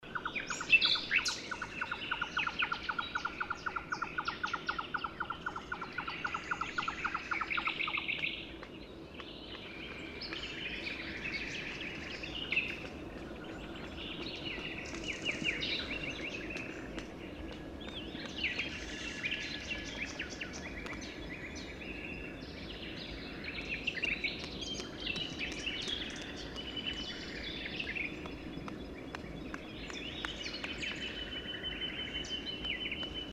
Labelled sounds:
Red-necked Nightjar (Caprimulgus ruficollis)
- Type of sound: song, wing-claps
- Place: Timoneda d'Alfés, Lleida, Catalonia, Spain
- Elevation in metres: 190
- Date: 2017-05-07 06:00